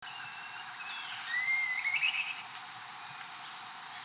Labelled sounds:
Olivaceous Flatbill (Rhynchocyclus olivaceus)
- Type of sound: song
- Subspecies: olivaceus
- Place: Teixeira de Freitas, Bahia, Brazil
- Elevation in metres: 100
- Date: 2020-09-28 06:30